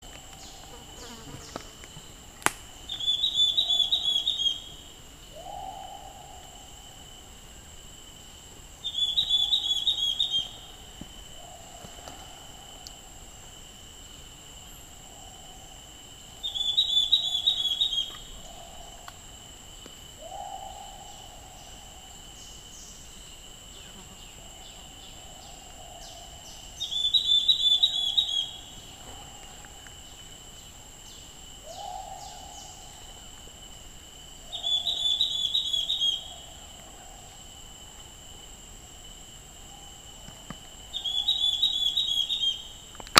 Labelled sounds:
Ferruginous-backed Antbird (Myrmoderus ferrugineus)
- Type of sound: song
- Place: Almeirim, State of Pará, Brazil
- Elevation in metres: 360
- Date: 2017-05-22 13:42